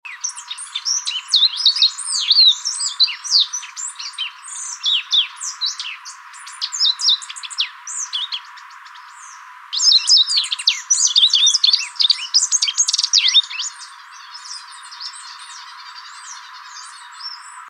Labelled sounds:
Pale-naped Brushfinch (Atlapetes pallidinucha)
- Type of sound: song
- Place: Bogotá, Cerro de Monserrate, Colombia
- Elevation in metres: 3200
- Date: 2021-12-24 07:00